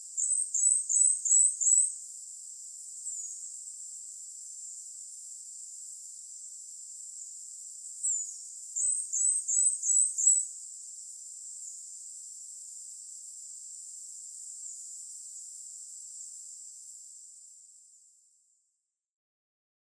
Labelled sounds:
Fawn-breasted Tanager (Pipraeidea melanonota)
- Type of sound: song